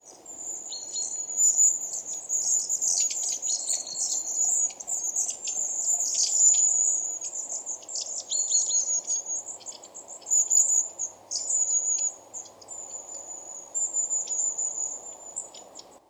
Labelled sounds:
Long-tailed Tit (Aegithalos caudatus)
- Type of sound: call
- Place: Kåddis, Umeå, Västerbottens län, Sweden
- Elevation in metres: 60
- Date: 2017-10-15 08:00
- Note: Flock of c. 20 birds